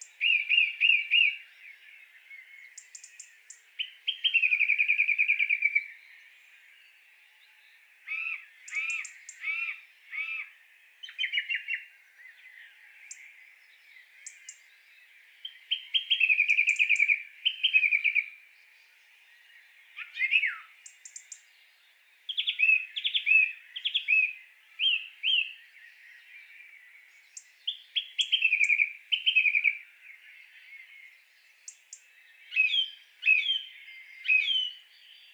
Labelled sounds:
Song Thrush (Turdus philomelos)
- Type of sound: song